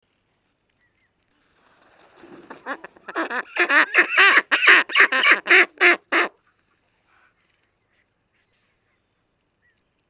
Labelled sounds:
South Polar Skua (Stercorarius maccormicki)
- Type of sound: call
- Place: Half Moon Island, South Shetland Islands, Antarctica
- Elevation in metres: 0
- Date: 2015-02-19 10:00
- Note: natural vocalization; calls from a single intermediate-phase bird on the ground, given as another bird flew in and landed close by